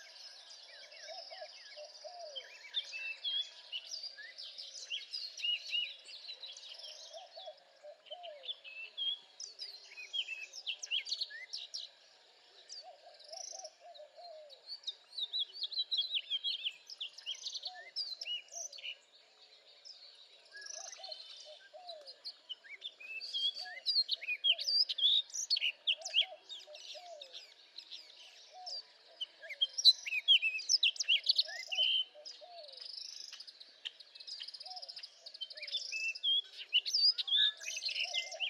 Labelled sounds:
Orchard Oriole (Icterus spurius)
- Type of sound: song